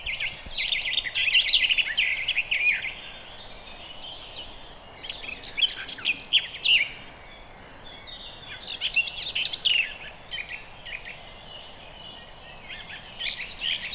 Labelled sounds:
Garden Warbler (Sylvia borin)
- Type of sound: song
- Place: Northaw, Herts, United Kingdom
- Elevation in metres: 120
- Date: 2023-05-27 06:00
- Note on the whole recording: whitethroat imitation thrown in occasionally